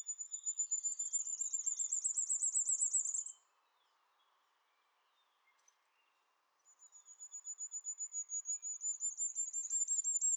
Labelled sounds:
Common Firecrest (Regulus ignicapilla)
- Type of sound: song